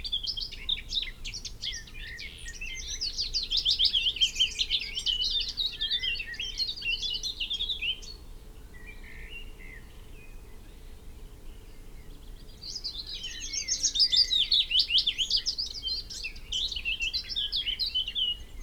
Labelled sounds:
Willow Warbler (Phylloscopus trochilus)
- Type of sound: song